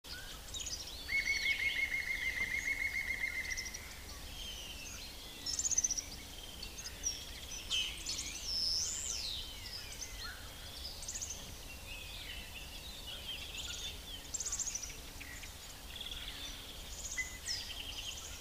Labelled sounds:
Iberian Green Woodpecker (Picus sharpei)
- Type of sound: song
- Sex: male
- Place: arroyo algarbe, hinojos, huelva, andalucía, Spain
- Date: 2016-02-29
- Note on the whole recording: Grabado en un pinar con algo de sotobosque de zarzas a la orilla de un arroyo casi seco. También hay alguna encina dispersa